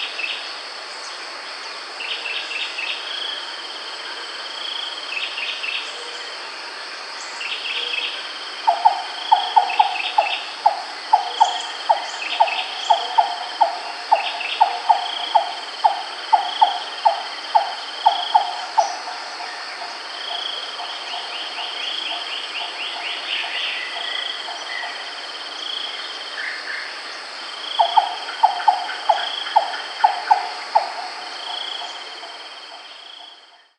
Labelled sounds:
Red-throated Barbet (Psilopogon mystacophanos)
- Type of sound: song